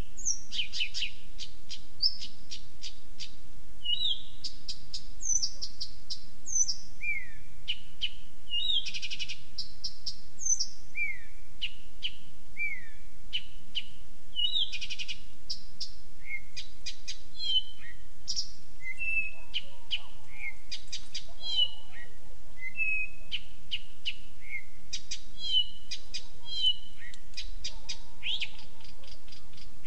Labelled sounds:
Blyth's Reed Warbler (Acrocephalus dumetorum)
- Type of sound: song